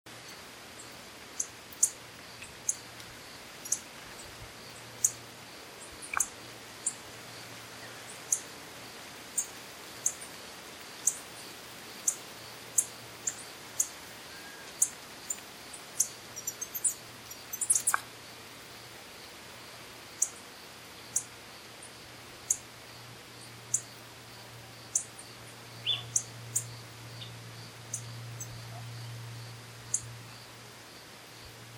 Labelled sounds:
Grey Pileated Finch (Coryphospingus pileatus)
- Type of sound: song
- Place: Santa Rita do Novo Destino, Goiás, Chácara Jayrson, Brazil
- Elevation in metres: 500
- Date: 2017-11-24 08:59